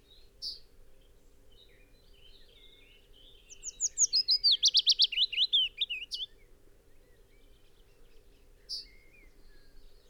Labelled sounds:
Willow Warbler (Phylloscopus trochilus)
- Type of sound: song